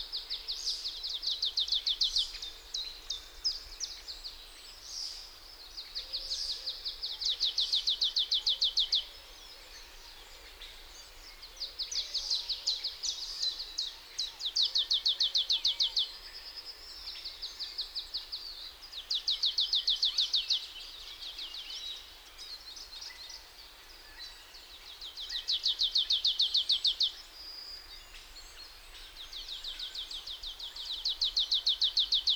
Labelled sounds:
Marsh Tit (Poecile palustris)